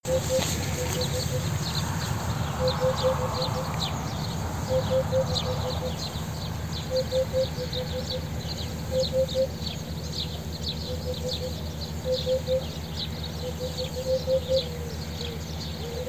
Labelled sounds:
Eurasian Hoopoe (Upupa epops)
- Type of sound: song
- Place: Cuenca Alta del Manzanares (near Colmenar Viejo), Madrid, Comunidad de Madrid, Spain
- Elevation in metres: 1100
- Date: 2020-05-28 8:31